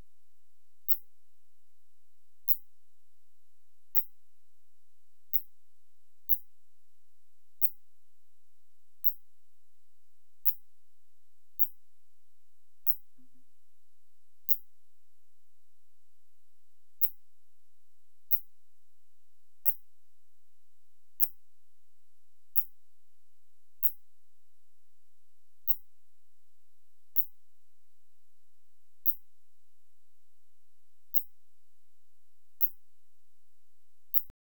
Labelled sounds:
Mediterranean Katydid (Phaneroptera nana)
- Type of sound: ? calling song